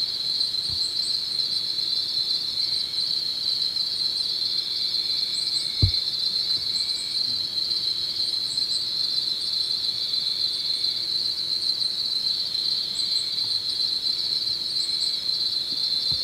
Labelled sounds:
West Peruvian Screech Owl (Megascops roboratus)
- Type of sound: song